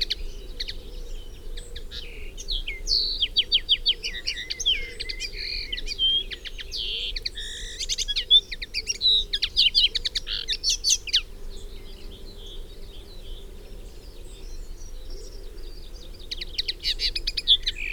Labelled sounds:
Common Linnet (Linaria cannabina)